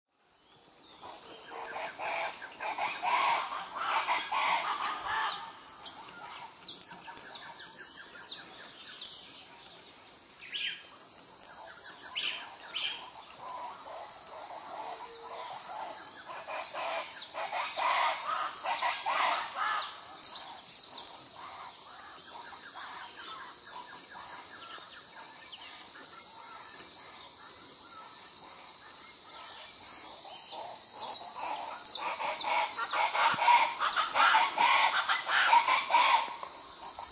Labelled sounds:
Rufous-headed Chachalaca (Ortalis erythroptera)
- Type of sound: song
- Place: Reserva Ecológica Arenillas, El Oro, Ecuador
- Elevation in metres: 50
- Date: 2016-12-14 10:00